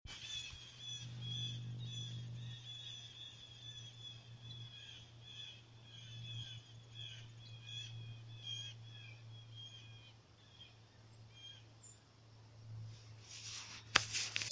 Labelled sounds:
Blue Jay (Cyanocitta cristata)
- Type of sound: call
- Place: Saint-Bruno-de-Montarville, La Vallée-du-Richelieu, Québec, Canada
- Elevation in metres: 50
- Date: 2019-09-09 10:30